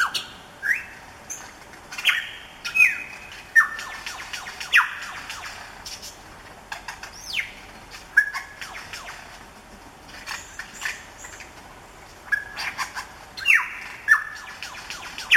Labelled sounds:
Superb Lyrebird (Menura novaehollandiae)
- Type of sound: song